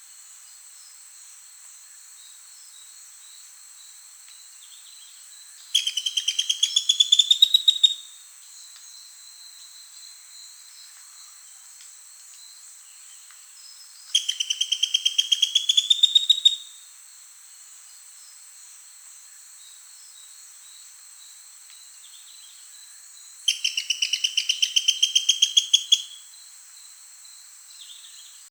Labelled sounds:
Scale-crested Pygmy Tyrant (Lophotriccus pileatus)
- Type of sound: song
- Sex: male
- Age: adult
- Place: Hotel Tinamú Birding Nature Reserve, Colombia
- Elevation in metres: 1200
- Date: 2022-07-09 13:50